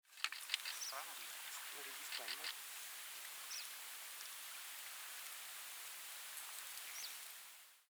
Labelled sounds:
Pallas's Reed Bunting (Emberiza pallasi)
- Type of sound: call
- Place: Lampedusa e Linosa, Provincia di Agrigento, Italy
- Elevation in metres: 10
- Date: 2017-10-15 16:30
- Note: a juvenile Pallas's Reed Bunting, first record for Italy, sound recorded while perched on a little bush (one of the 3 different type of calls heard). Background of photocameras shots of the birders around! MISC !!!